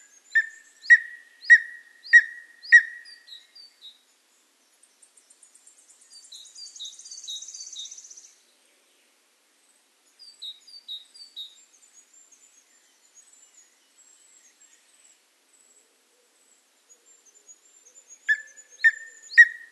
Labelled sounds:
Greater Spotted Eagle (Clanga clanga)
- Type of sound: call